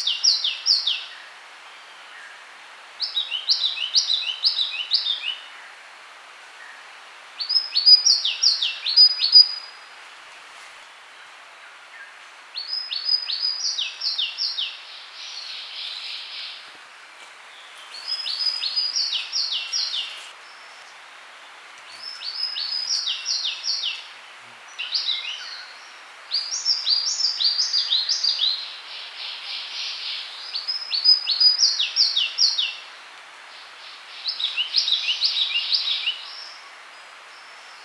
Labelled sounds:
Yellow-throated Woodland Warbler (Phylloscopus ruficapilla)
- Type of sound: song